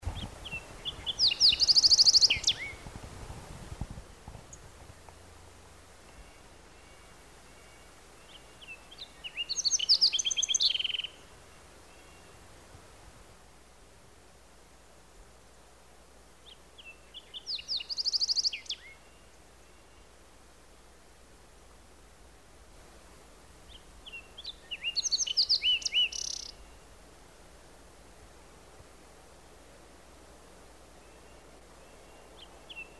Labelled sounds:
Thick-billed Fox Sparrow (Passerella megarhyncha)
- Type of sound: song
- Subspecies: stephensi
- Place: Bluff Lake, San Bernardino Mountains, San Bernardino, California, United States
- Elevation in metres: 2300
- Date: 1995-06-22